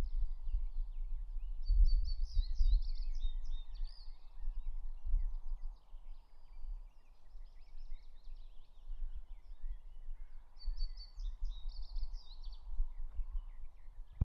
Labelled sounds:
Common Reed Bunting (Emberiza schoeniclus)
- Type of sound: song